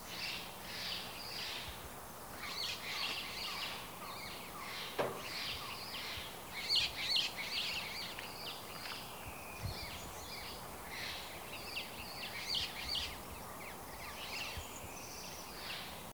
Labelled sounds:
Dwarf Jay (Cyanolyca nanus)
- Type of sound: call